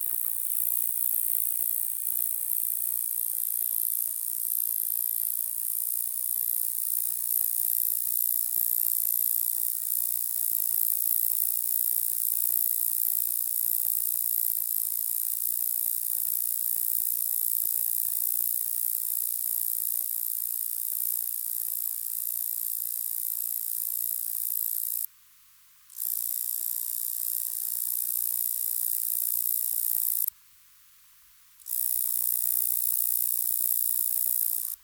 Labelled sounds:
Roesel’s Bush-cricket (Roeseliana roeselii)
- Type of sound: calling song
- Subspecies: roeselii
- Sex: male
- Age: adult
- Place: Bayern, Dollnstein bei Eichstätt, Germany
- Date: 1978-08-24 09:00
- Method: studio recording
- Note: Filename: mero7804.wav; tape no.: U6r.; (corrected collection date, was 1978-08-29)